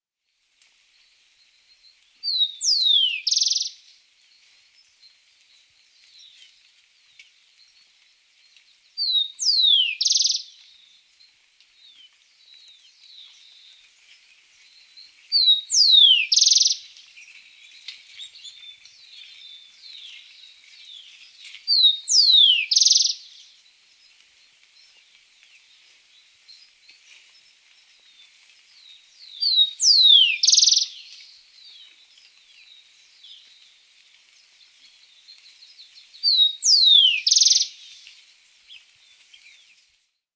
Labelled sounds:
Rufous-collared Sparrow (Zonotrichia capensis)
- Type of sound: song
- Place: Leimebamba, Amazonas, Peru
- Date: 2008-01-06 15:30
- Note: ID certainty 100%. (Archiv. tape 527 side A track 26 seq. A)